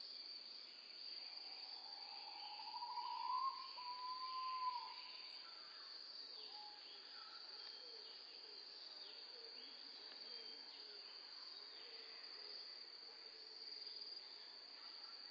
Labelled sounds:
Papuan Pitta (Erythropitta macklotii)
- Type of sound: call
- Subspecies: finschii
- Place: D'entrecasteaux Islands, Milne Bay Province, Papua New Guinea
- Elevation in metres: 5
- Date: 2018-07-15 15:00
- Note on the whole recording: This subspecies is endemic to the D'Entrecasteaux Archipelago, and is much more distinct in plumage than some of the other accepted splits in this complex. I welcome anybody who wants to use this recording to write a paper!!